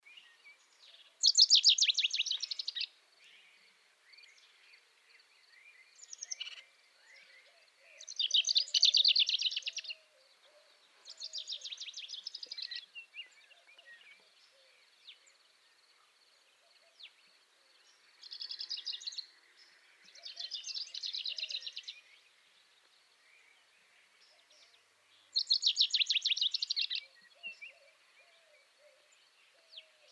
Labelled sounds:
Rufous-crowned Sparrow (Aimophila ruficeps)
- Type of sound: song
- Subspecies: scottii
- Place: Portal, Arizona, United States
- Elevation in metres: 1400
- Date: 2015-06-25 05:22
- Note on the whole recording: two birds singing in close prosimity to each other, and I alternated between them frequently